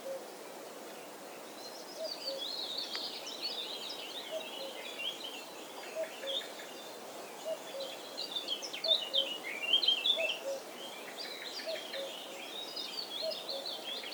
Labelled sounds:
Eurasian Blackcap (Sylvia atricapilla)